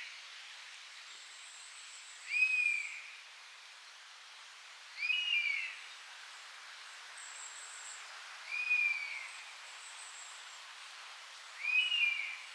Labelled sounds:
European Honey Buzzard (Pernis apivorus)
- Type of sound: flight call